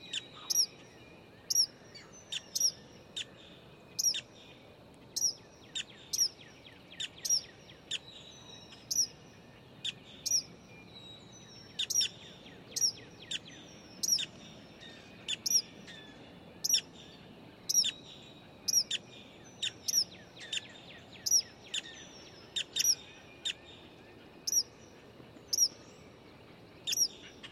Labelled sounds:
Eastern Kingbird (Tyrannus tyrannus)
- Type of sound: chip note